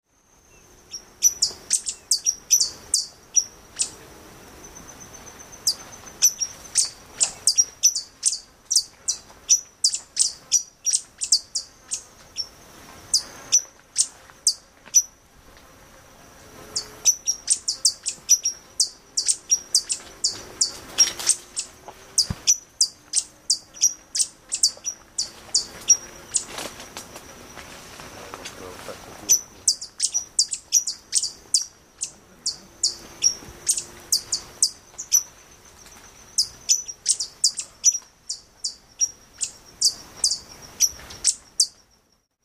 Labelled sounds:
White-vented Violetear (Colibri serrirostris)
- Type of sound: song
- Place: Mucugê, Chapada Diamantina, Bahia, Brazil
- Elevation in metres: 1000
- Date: 2014-02-02 17:30